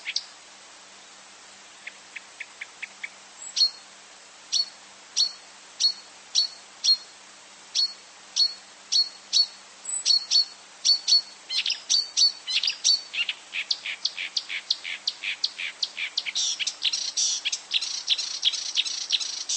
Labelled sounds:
Marsh Warbler (Acrocephalus palustris)
- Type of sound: song